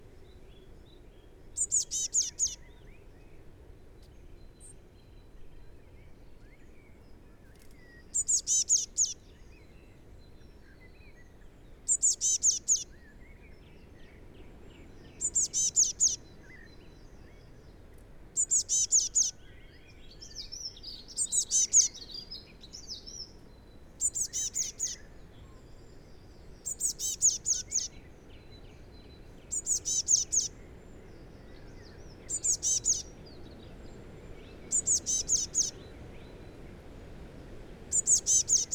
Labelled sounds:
Eurasian Blue Tit (Cyanistes caeruleus)
- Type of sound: song
- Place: Ryedale District (near Helperthorpe), North Yorkshire, England, United Kingdom
- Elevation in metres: 80
- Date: 2015-05-03 05:11